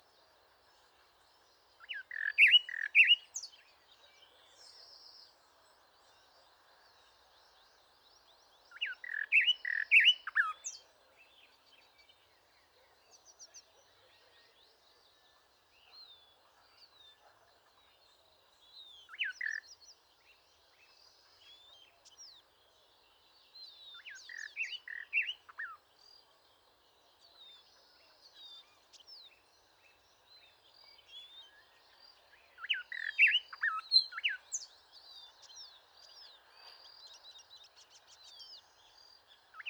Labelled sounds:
Blue Mockingbird (Melanotis caerulescens)
- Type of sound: song
- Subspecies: caerulescens
- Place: Oaxaca, San Augustin Etla, terreno de Golf, Mexico
- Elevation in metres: 1700
- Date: 2023-06-05 07:54
- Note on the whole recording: firework in BG